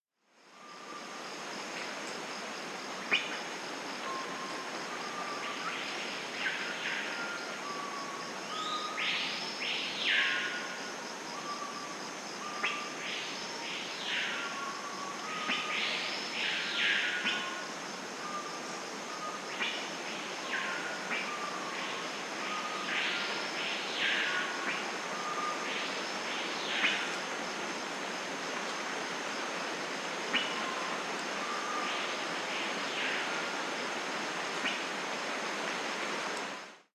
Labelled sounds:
Razor-billed Curassow (Mitu tuberosum)
- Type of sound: call
- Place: Pantiacolla Lodge, Madre de Dios, Peru
- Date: 2009-07-29 08:00
- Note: ID certainty 100%. (Archiv. tape 546 side A track 75 seq. A)